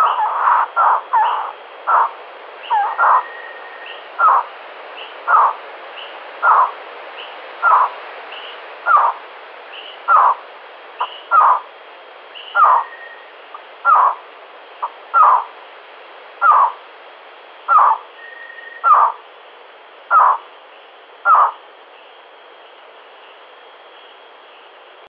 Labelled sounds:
Cebu Hawk-Owl (Ninox rumseyi)
- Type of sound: call